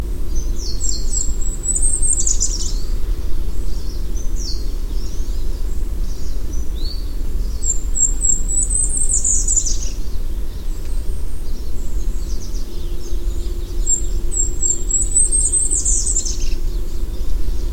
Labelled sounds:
Golden-crowned Kinglet (Regulus satrapa)
- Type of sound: song
- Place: Mex DF entrance Desierto de los Leones, Mexico
- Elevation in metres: 2900
- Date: 2014-02-26 09:00